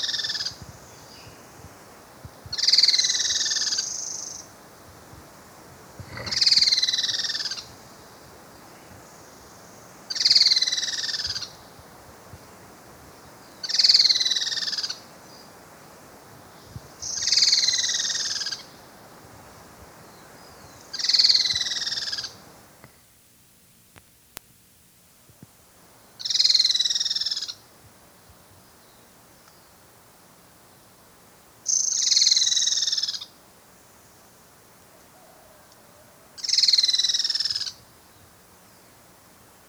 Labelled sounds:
Striped Treehunter (Thripadectes holostictus)
- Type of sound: song